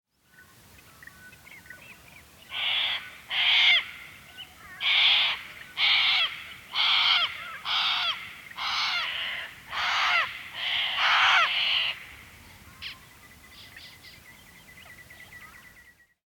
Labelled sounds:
Little Corella (Cacatua sanguinea)
- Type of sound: call
- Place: Sturt NP, Olive Downs area, New South Wales, Australia
- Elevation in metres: 190
- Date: 2020-08-27 07:00